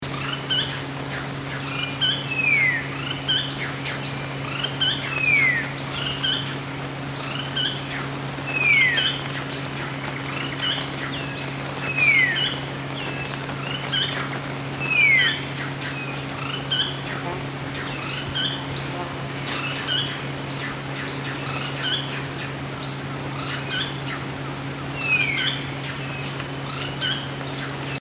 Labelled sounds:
Chestnut-throated Spinetail (Synallaxis cherriei)
- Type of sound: song
- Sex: male, uncertain
- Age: adult
- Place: Parauapebas, Para, Brazil
- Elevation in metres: 440
- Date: 2020-02-21 07:00